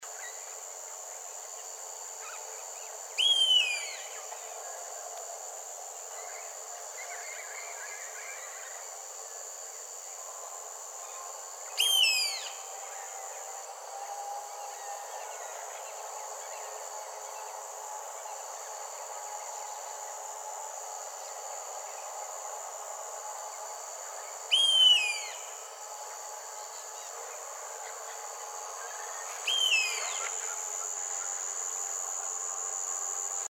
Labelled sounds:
Grey-lined Hawk (Buteo nitidus)
- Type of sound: call
- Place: Bosque La Tominejo; Vd La Tominejo - Milán, Caquetá, Colombia
- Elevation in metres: 260
- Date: 2021-08-08 17:00